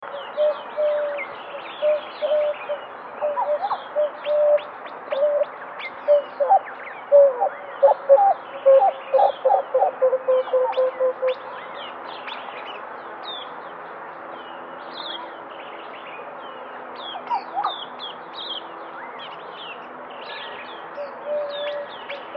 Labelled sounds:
Emerald-spotted Wood Dove (Turtur chalcospilos)
- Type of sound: song
- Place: Bathurst, South Africa
- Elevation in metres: 200
- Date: 2010-09-09 8:48